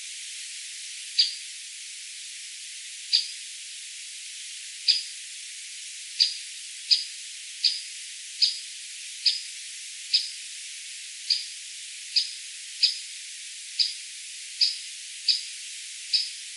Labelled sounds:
Great Spotted Woodpecker (Dendrocopos major)
- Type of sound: alarm call